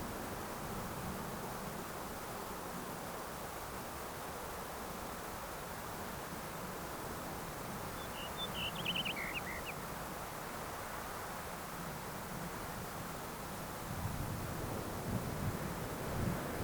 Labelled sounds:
Common Rock Thrush (Monticola saxatilis)
- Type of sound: song